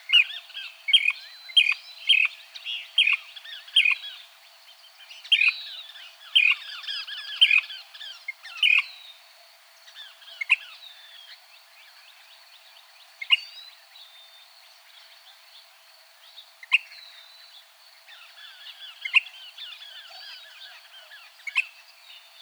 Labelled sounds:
Ash-throated Flycatcher (Myiarchus cinerascens)
- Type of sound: call